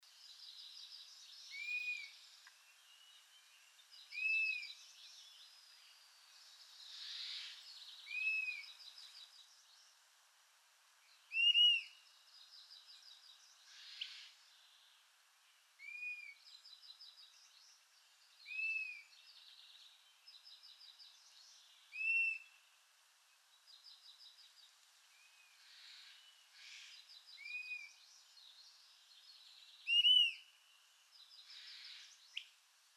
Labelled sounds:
Dusky-capped Flycatcher (Myiarchus tuberculifer)
- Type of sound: call, dawn song
- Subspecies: olivascens
- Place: Mesa El Campanero, Yécora, Sonora, Mexico
- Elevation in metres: 2100
- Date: 2018-07-30 05:49
- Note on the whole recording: seems like a mix of calls and dawn song phrases